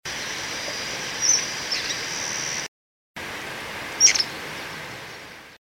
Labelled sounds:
Velvety Black Tyrant (Knipolegus nigerrimus)
- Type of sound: call
- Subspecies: nigerrimus
- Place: Tiradentes. Serra de São José, Brazil
- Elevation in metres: 1050
- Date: 2001-03-16 8:37
- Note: Rocky hillside beside stream